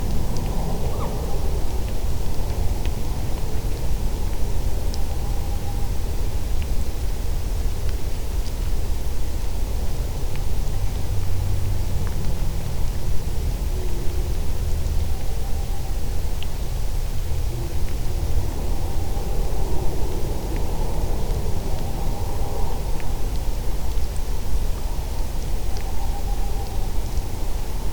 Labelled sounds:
Boreal Owl (Aegolius funereus)
- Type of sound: alarm call, song
- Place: Gisslaren, Uppland, Sweden
- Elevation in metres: 30
- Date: 2021-02-28 19:11